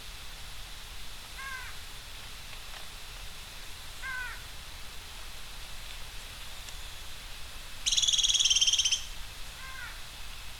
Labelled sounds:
Mottle-cheeked Tyrannulet (Phylloscartes ventralis)
- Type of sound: ID certainty 100%. (Archiv. tape 328 side A track 25 seq. B)